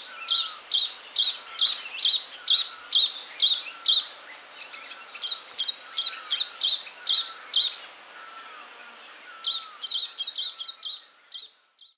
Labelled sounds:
Hill Prinia (Prinia superciliaris)